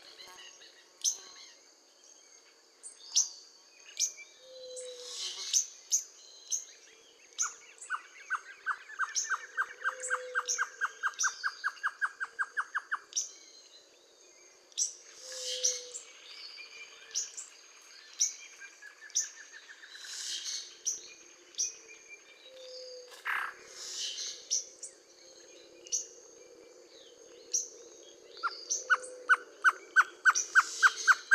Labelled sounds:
Great Antshrike (Taraba major)
- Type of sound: song